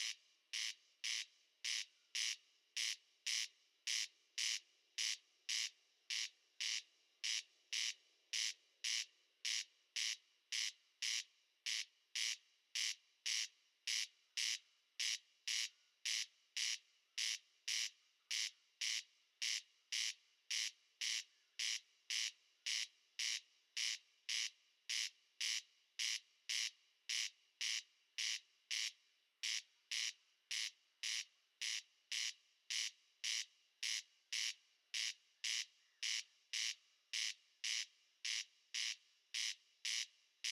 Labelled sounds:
Corn Crake (Crex crex)
- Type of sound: song